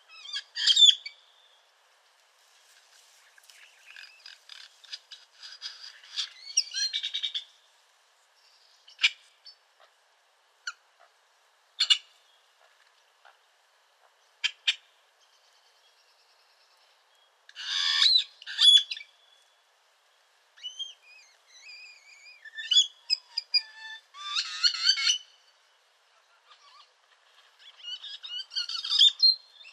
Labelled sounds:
Great-tailed Grackle (Quiscalus mexicanus)